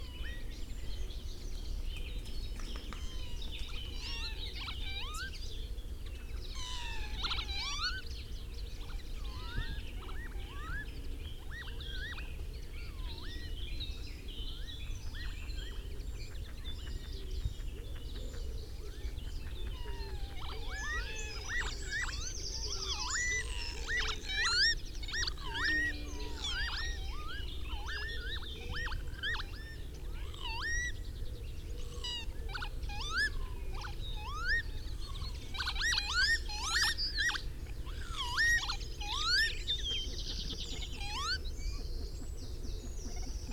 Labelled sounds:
Northern Lapwing (Vanellus vanellus)
- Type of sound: flight call, song
- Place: Ryedale District (near West Lutton), North Yorkshire, England, United Kingdom
- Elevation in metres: 110
- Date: 2011-04-11 09:09
- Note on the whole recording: Lapwing song ... not filtered ... parabolic ... bird scarers